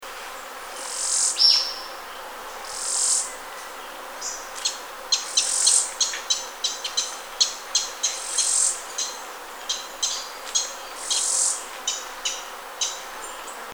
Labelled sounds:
Crescent-chested Warbler (Oreothlypis superciliosa)
- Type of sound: call
- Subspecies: mexicana
- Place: track to peak nr Quetzal camp, El Triunfo, Mexico
- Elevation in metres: 2200
- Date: 2015-03-14 10:14